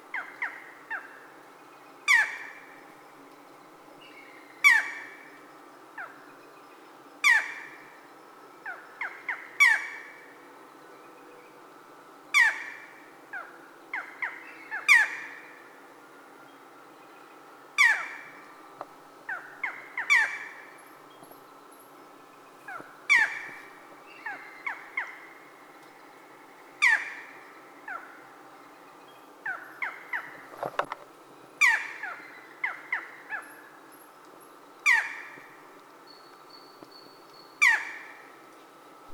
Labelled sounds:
Barred Forest Falcon (Micrastur ruficollis)
- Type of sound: song